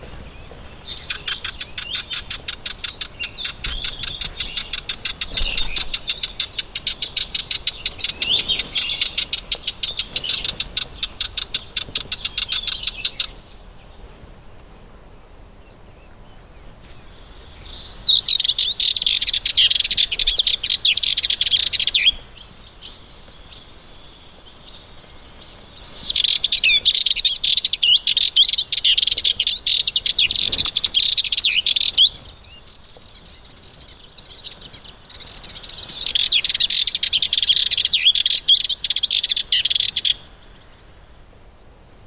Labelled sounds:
Sardinian Warbler (Curruca melanocephala)
- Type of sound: call, song
- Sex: male
- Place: O Morrazo (near Cangas), Pontevedra, Galicia, Spain
- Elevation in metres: 10
- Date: 2023-05-11 19:20